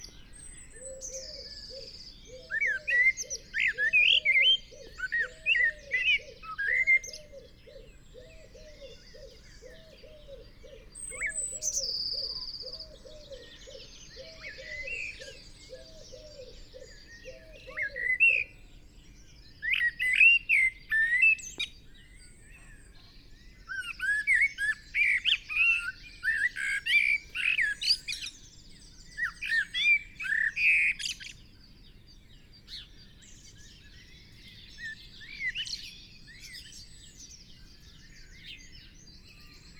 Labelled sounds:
Common Blackbird (Turdus merula)
- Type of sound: song
- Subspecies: merula
- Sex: male
- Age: adult
- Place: Ryedale District (near Helperthorpe), North Yorkshire, England, United Kingdom
- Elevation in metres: 80
- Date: 2020-04-14 06:33